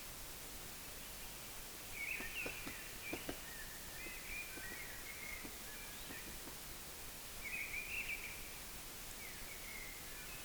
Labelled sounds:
Great Spotted Woodpecker (Dendrocopos major)
- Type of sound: drumming